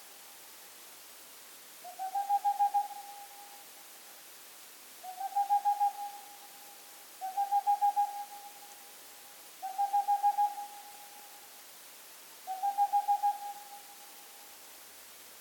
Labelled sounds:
Boreal Owl (Aegolius funereus)
- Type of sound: song